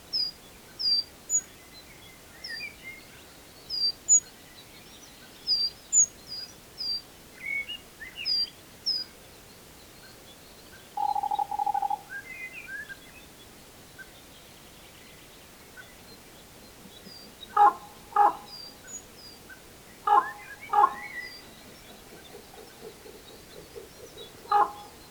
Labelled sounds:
Northern Raven (Corvus corax)